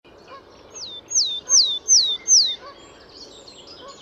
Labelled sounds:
Willow Tit (Poecile montanus)
- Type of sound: song
- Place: De Zegge (near Geel), Antwerpen, Vlaanderen, Belgium
- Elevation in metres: 10
- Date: 2020-05-07 07:45